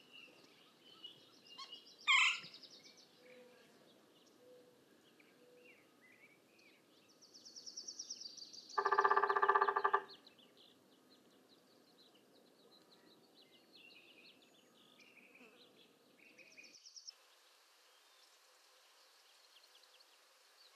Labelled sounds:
Gila Woodpecker (Melanerpes uropygialis)